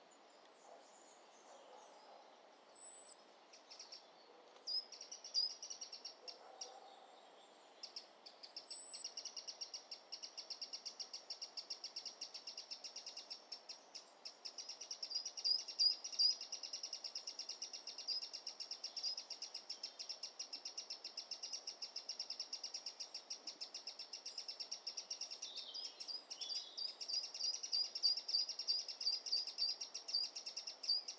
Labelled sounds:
European Robin (Erithacus rubecula)